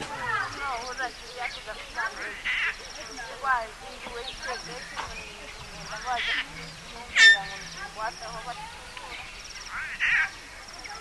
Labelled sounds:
Splendid Starling (Lamprotornis splendidus)
- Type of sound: song